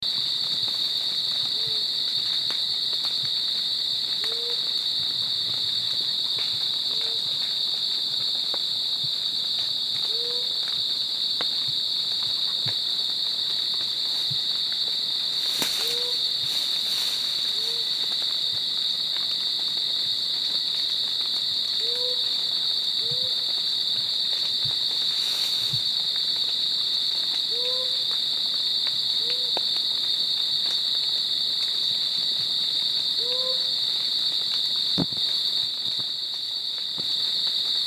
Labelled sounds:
Little Sumba Hawk-Owl (Ninox sumbaensis)
- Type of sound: song
- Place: Km 70, Lewa-Waikabubak Hwy, Sumba, Indonesia
- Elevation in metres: 500
- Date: 2012-08-11 04:40
- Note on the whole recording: Location is approximate. Same birds as on XC115266 prior to use of playback, and a bit distant